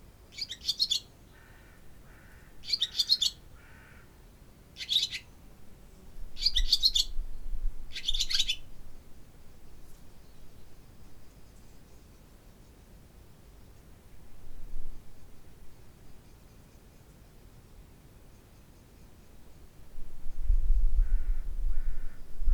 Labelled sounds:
Barn Swallow (Hirundo rustica)
- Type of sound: call